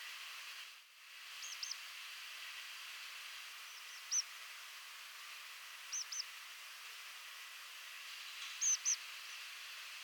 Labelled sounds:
Tree Pipit (Anthus trivialis)
- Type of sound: nocturnal flight call
- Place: Plaça Vila VNG - Catalunya, Spain
- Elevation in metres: 20
- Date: 2021-09-01 04:20